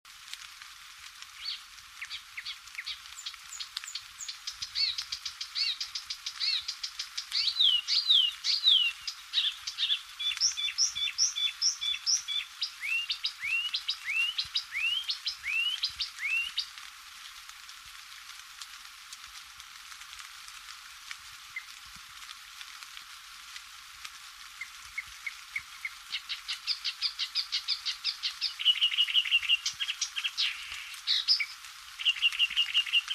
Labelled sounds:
Blyth's Reed Warbler (Acrocephalus dumetorum)
- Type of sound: song
- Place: Almnäs, Hjo, Västergötland, Sweden
- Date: 1994-06-18
- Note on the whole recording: Possible Hybrid Blyth´s/Marsh Warbler. Recorded in soft rain. Same as XC29644